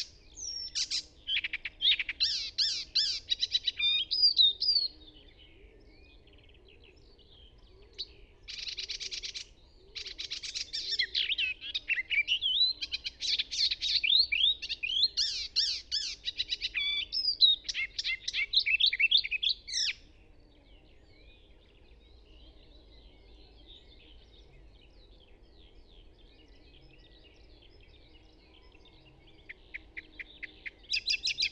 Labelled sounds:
Icterine Warbler (Hippolais icterina)